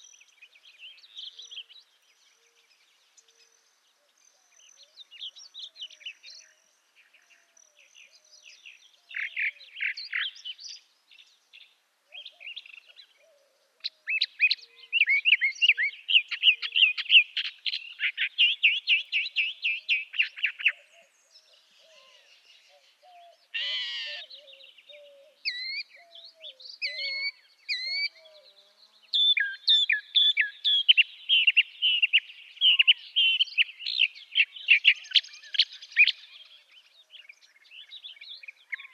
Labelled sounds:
Northern Mockingbird (Mimus polyglottos)
- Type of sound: song